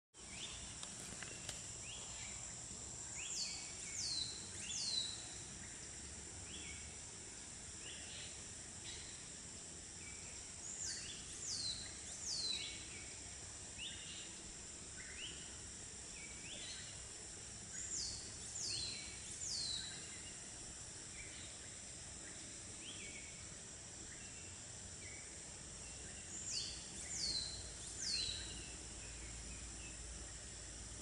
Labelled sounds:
Rose-throated Becard (Pachyramphus aglaiae)
- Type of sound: dawn song
- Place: Eco-parque San Lorenzo, Santa Ana, Santa Ana, El Salvador
- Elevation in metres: 600
- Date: 2014-11-10 09:15
- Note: Recording was obtained using a digital camara, using video format and then converting sound to mp3. There are some Icterus background sounds, but the mysterious sound has three notes. It can be heard in seconds 3, 10, 18 and 26. The only bird seen nearby was a Rose-throated Becard (Pachyramphus aglaiae) but not exactly at the source of the mysterious sound. Another important thing observed, after the sound, a Rupornis magnirostris was seen flying over an open space. I thought that could be relevant in regards to this sound or maybe not